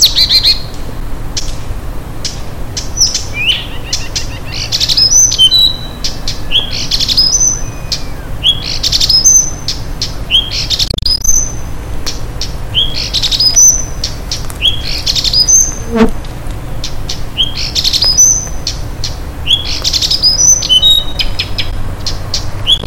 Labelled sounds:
Blyth's Reed Warbler (Acrocephalus dumetorum)
- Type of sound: song